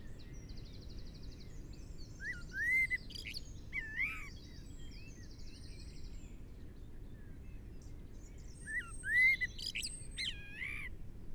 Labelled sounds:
Common Blackbird (Turdus merula)
- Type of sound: song
- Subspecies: merula
- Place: Ryedale District (near West Lutton), North Yorkshire, England, United Kingdom
- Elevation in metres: 120
- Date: 2024-04-11 05:29